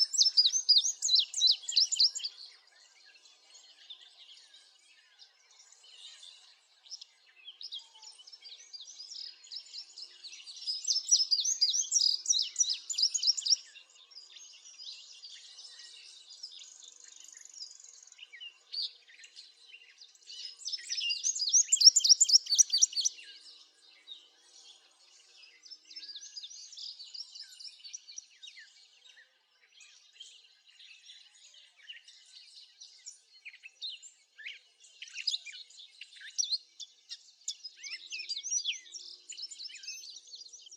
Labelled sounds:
Indigo Bunting (Passerina cyanea)
- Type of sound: song